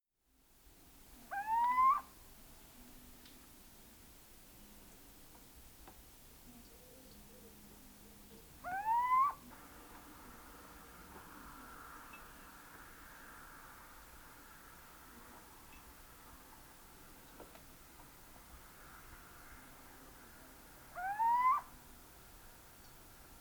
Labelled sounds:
Little Owl (Athene noctua)
- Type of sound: call
- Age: adult
- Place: San Marco dei Cavoti, Provincia di Benevento, Campania, Italy
- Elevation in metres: 700
- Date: 2020-08-05 19:00
- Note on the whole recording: Very low volume call, adult bird very close perched on a rooftop of a house where was nesting